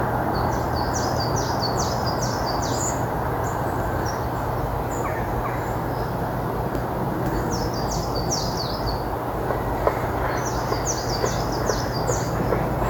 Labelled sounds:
Coal Tit (Periparus ater)
- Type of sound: call
- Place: Arrondissement Antwerpen (near Antwerpen), Antwerpen, Vlaams Gewest, Belgium
- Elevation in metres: 20
- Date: 2021-09-28